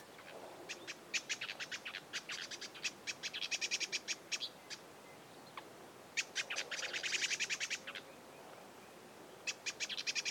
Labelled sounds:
Karoo Scrub Robin (Cercotrichas coryphoeus)
- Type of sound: call, dawn song
- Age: adult
- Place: Aberdeen Plain (near Noagashoogte), Western District, Eastern Cape, South Africa
- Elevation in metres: 440
- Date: 2021-03-07 06:30
- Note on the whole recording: Bird heard calling in the dawn chorus in the early morning in late summer from a drainage line with Acacia trees